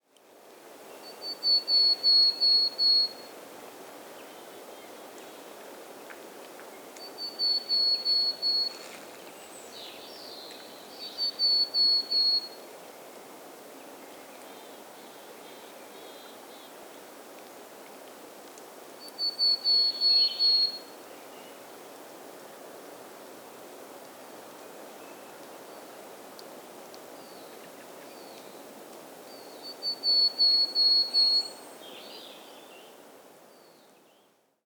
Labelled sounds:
Willow Tit (Poecile montanus)
- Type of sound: song
- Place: Sipoonkorpi, Sipoo, Uusimaa, Finland
- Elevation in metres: 40
- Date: 2021-04-17 09:25
- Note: A high pitched, accelerating song type